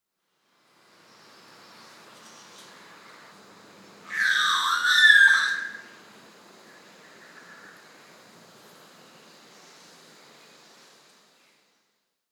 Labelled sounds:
Satin Bowerbird (Ptilonorhynchus violaceus)
- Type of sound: call
- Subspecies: minor
- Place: Mount Hypipamee NP, Atherton Tableland Qld, Australia
- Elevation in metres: 1000
- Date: 2016-11-12 08:30
- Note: This call-type from the northern subspecies is quite different to spp. violaceus